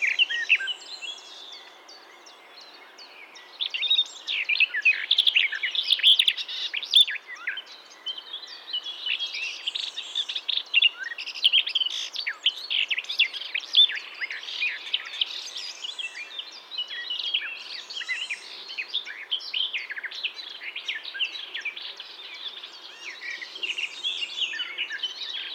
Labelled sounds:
Garden Warbler (Sylvia borin)
- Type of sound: song